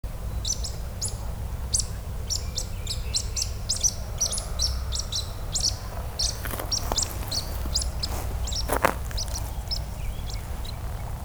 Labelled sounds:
Eurasian Woodcock (Scolopax rusticola)
- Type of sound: flight call
- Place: Yasnoye, gorod Artem, Primorskiy kray, Russian Federation
- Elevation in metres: 20
- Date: 2015-04-20 20:30